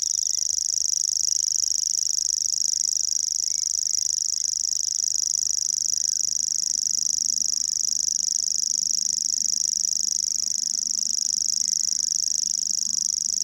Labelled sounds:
Common Grasshopper Warbler (Locustella naevia)
- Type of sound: song